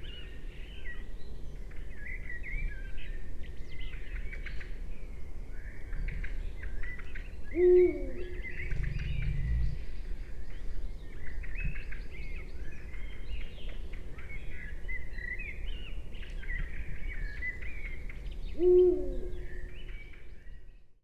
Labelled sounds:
Eurasian Eagle-Owl (Bubo bubo)
- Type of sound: song